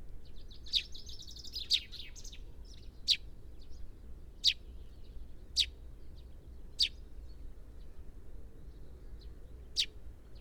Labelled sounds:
Eurasian Tree Sparrow (Passer montanus)
- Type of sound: call